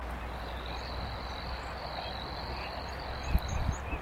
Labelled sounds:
Savi's Warbler (Locustella luscinioides)
- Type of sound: song
- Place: Amsterdam, Amsterdam, Noord-Holland, Netherlands
- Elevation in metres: 0
- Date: 2013-04-12 13:30